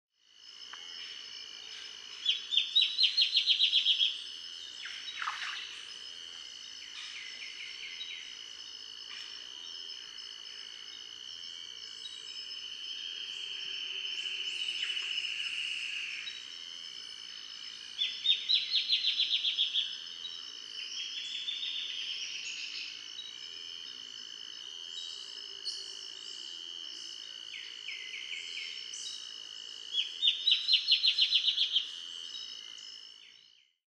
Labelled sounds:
Black-chinned Antbird (Hypocnemoides melanopogon)
- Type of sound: song
- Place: Chocopot, Paramaribo outskirts, Suriname
- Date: 2014-03-08 07:00